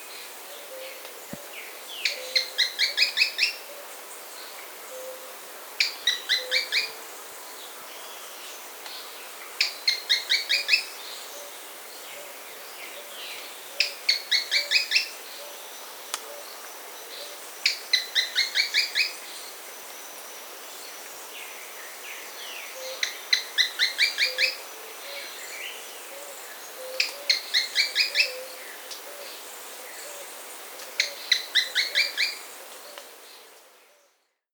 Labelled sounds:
Pearly-vented Tody-Tyrant (Hemitriccus margaritaceiventer)